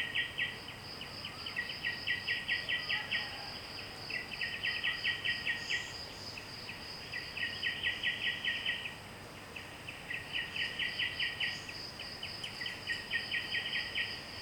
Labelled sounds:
Pin-striped Tit-Babbler (Mixornis gularis)
- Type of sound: song